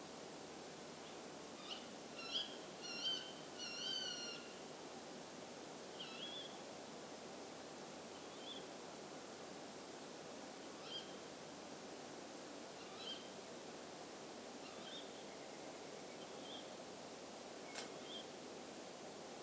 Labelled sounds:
Tawny Owl (Strix aluco)
- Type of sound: call
- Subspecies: sylvatica
- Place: Knott End-on-Sea, Fylde, Lancashire, England, United Kingdom
- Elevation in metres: 0
- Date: 2016-10-20 23:46